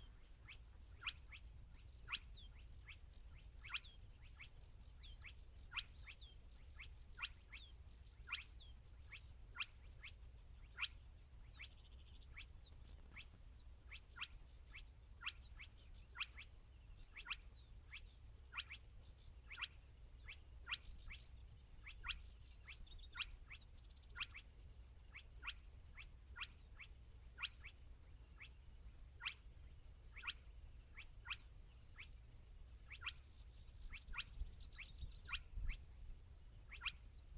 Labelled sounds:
Spotted Crake (Porzana porzana)
- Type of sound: song